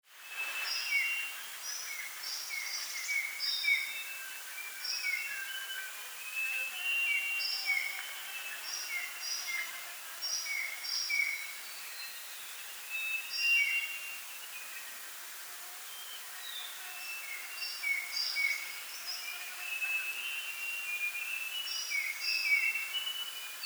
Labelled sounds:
Dusky Tit (Melaniparus funereus)
- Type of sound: call
- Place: Budongo Forest, Uganda
- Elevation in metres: 1100
- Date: 2015-03-13 10:47
- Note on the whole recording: Presumably same individuals featured in XC291648. Habitat: secondary evergreen forest